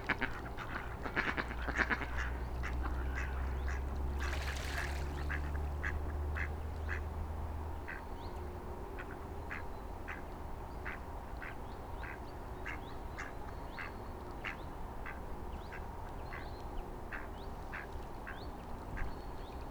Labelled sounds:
Mallard (Anas platyrhynchos)
- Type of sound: call